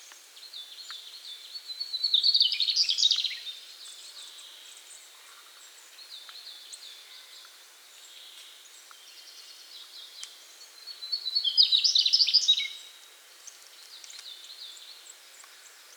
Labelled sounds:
Mugimaki Flycatcher (Ficedula mugimaki)
- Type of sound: song
- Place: Murino, Slyudyansky District, Irkutskaya oblast', Russian Federation
- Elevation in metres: 460
- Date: 2019-06-19 14:00